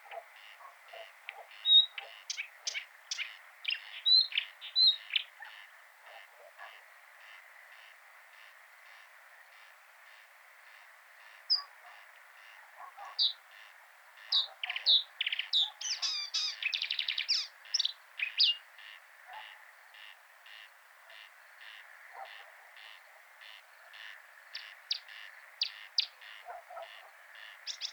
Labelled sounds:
Marsh Warbler (Acrocephalus palustris)
- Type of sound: song